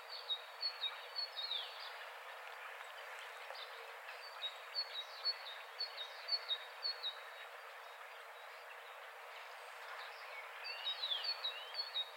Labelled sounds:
Great Tit (Parus major)
- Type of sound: song